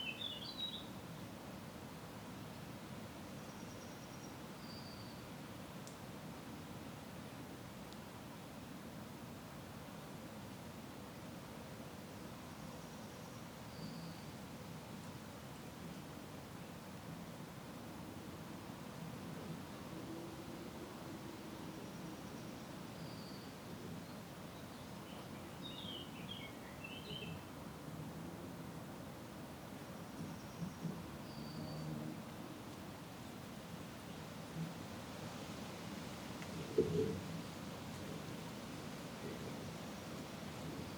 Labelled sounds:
Yellowhammer (Emberiza citrinella)